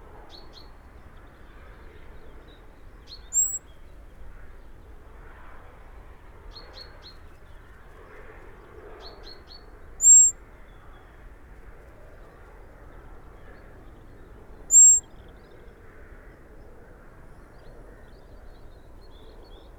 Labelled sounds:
Common Blackbird (Turdus merula)
- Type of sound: call